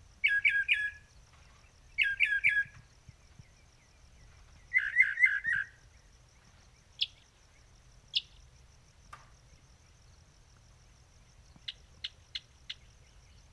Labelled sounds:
Northern Mockingbird (Mimus polyglottos)
- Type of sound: song